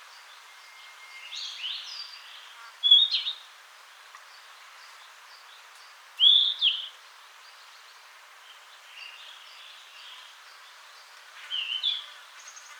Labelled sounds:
Yellow-rumped Flycatcher (Ficedula zanthopygia)
- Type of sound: song